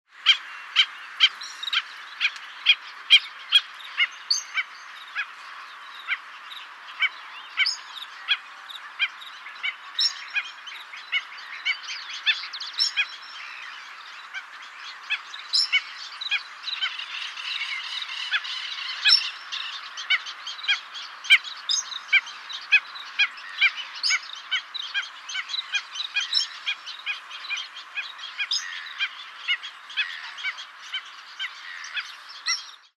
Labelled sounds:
White-backed Stilt (Himantopus melanurus)
- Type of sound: call
- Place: Coastal area near Valparaiso, V Región, Chile
- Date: 2018-12-07 12:00